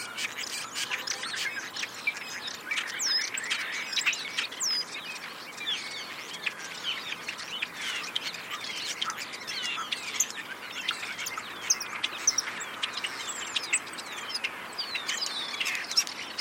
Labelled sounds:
Common Starling (Sturnus vulgaris)
- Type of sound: song